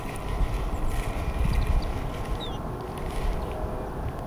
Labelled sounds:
Lapland Longspur (Calcarius lapponicus)
- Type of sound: flight call
- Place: Griffith Park (near Los Angeles), Los Angeles County, California, United States
- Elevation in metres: 300
- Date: 2022-11-19 08:00